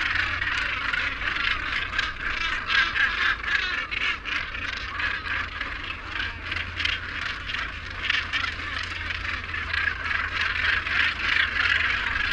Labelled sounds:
Northern Gannet (Morus bassanus)